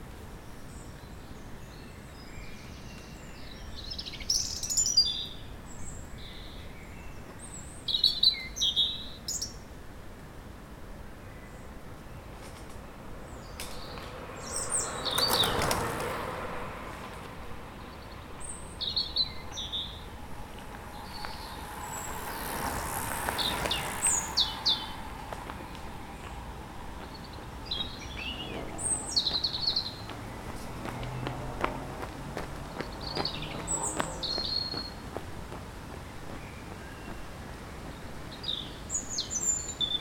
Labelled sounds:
European Robin (Erithacus rubecula)
- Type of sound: song